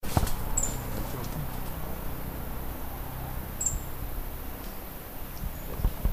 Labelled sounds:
White-barred Piculet (Picumnus cirratus)
- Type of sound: call
- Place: Reserva Biológica Municipal Poço D'Anta, Juiz de Fora, MG., Brazil
- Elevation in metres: 850
- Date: 2014-05-04 11:19